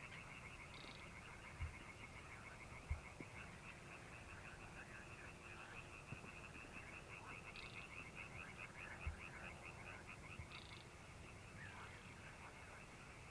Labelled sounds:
Baillon's Crake (Zapornia pusilla)
- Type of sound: song